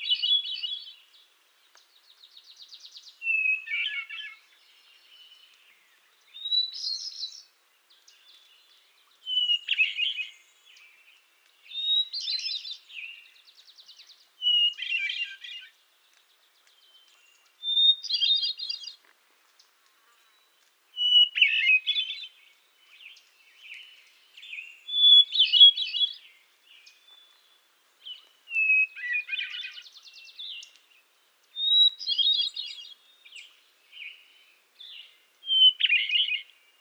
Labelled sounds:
Hermit Thrush (Catharus guttatus)
- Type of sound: song